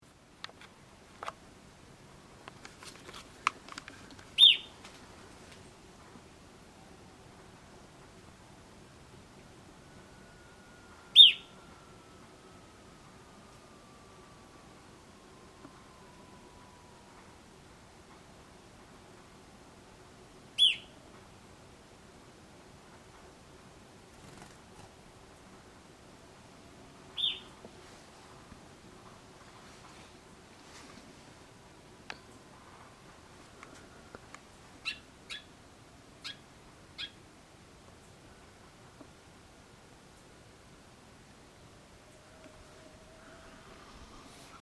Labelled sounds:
Pale-edged Flycatcher (Myiarchus cephalotes)
- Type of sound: song
- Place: Jardín, Antioquia, Colombia
- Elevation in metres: 2900
- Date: 2011-08-20 16:30